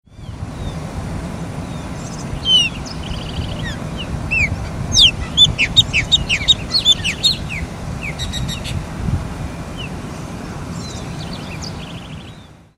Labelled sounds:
Chopi Blackbird (Gnorimopsar chopi)
- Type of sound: call
- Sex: male
- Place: Comandatuba Island, Una, Bahia, Brazil
- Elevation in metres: 0
- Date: 2013-10-09 10:00
- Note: Bird foraging on grass of golf course and singing